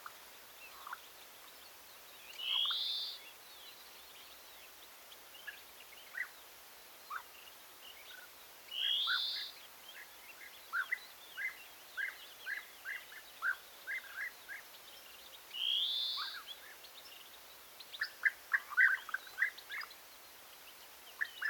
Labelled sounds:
European Bee-eater (Merops apiaster)
- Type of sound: call, flight call
- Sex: female, male
- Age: adult
- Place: Córdoba (near Santa Cruz), Córdoba, Andalucía, Spain
- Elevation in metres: 280
- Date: 2022-07-06
- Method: in the hand
- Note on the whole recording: varias parejas saludándose y preparando para su consumo las abejas y avispas que capturan. El hábitat consiste en un olivar de sierra en explotación tradicional de suelo escarpado y con matorral y vegetación herbácea